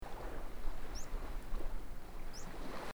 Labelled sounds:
European Rock Pipit (Anthus petrosus)
- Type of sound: call
- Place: Vanlop Rd End (near Scousburgh), Shetland Islands, Scotland, United Kingdom
- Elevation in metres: 50
- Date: 2020-07-03 07:00
- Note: Calls from bird perched near coast